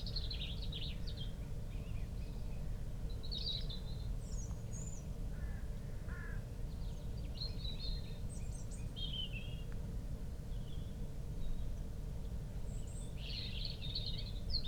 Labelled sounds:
European Robin (Erithacus rubecula)
- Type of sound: song